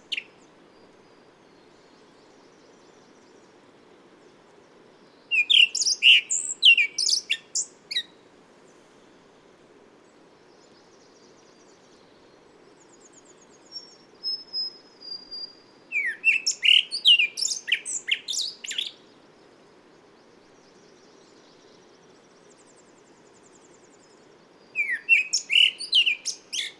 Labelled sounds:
Himalayan Thrush (Zoothera salimalii)
- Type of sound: song